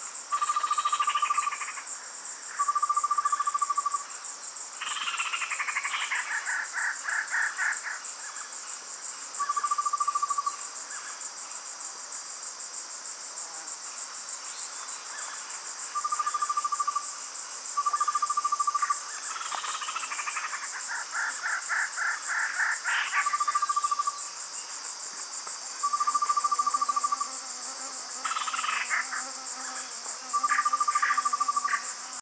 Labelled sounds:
Yellow-rumped Tinkerbird (Pogoniulus bilineatus)
- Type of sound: song